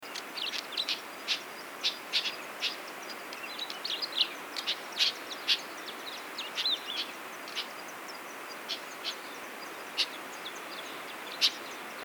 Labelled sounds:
Familiar Chat (Oenanthe familiaris)
- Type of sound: call, song
- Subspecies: familiaris
- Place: Porter Rd, S of Roo Els, Overberg District Municipality, Western Cape, South Africa
- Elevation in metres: 10
- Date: 2019-11-21 06:14